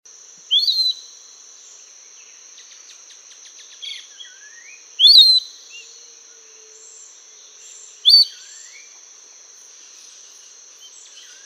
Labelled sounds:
Piratic Flycatcher (Legatus leucophaius)
- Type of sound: song
- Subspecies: variegatus
- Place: Paval, Chiapas, Mexico
- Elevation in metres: 500
- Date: 2015-03-29 08:30
- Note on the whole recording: interval altered at 0:55